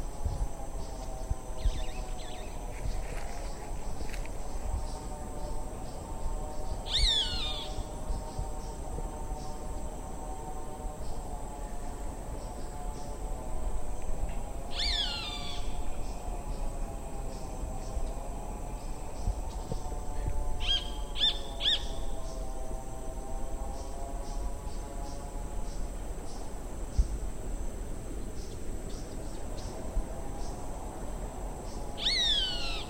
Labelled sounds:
Roadside Hawk (Rupornis magnirostris)